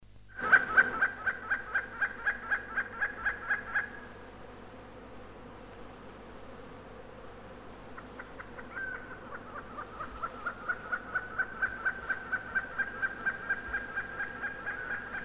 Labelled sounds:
Grey-headed Kite (Leptodon cayanensis)
- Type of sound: call
- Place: Fazenda caetes, nr Vargem Alta, Esperito Santo, Brazil
- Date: 2006-10-07 10:00